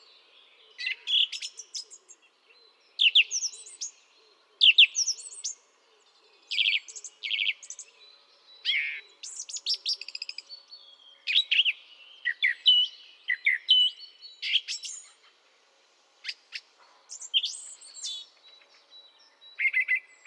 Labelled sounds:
Song Thrush (Turdus philomelos)
- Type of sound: song